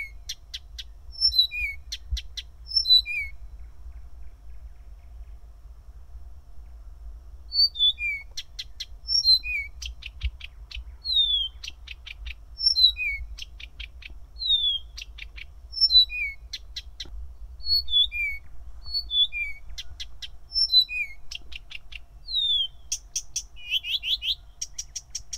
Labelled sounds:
Blyth's Reed Warbler (Acrocephalus dumetorum)